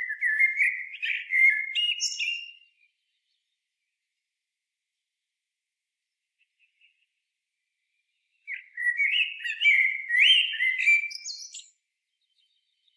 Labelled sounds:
Common Blackbird (Turdus merula)
- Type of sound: song